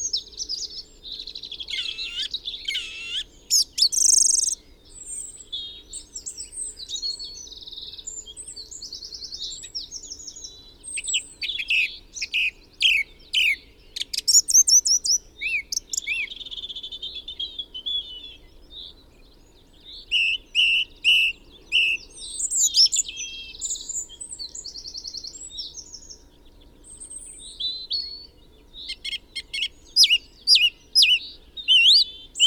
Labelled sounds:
Song Thrush (Turdus philomelos)
- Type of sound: song